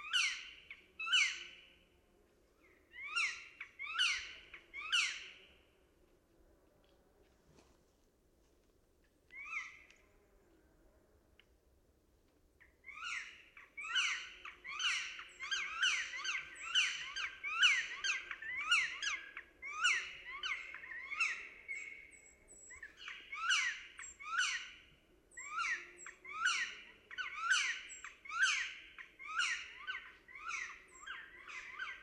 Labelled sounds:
Black Woodpecker (Dryocopus martius)
- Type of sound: call